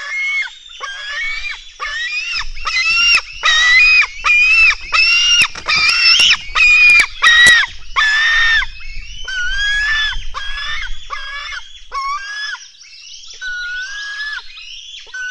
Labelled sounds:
White-tailed Eagle (Haliaeetus albicilla)
- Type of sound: begging call